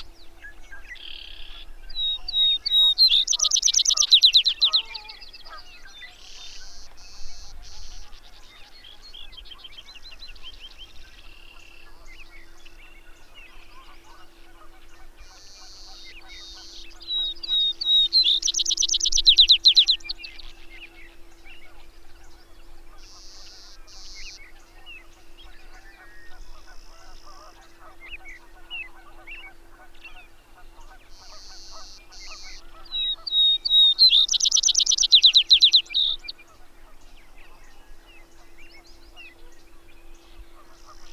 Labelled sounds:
Vesper Sparrow (Pooecetes gramineus)
- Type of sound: song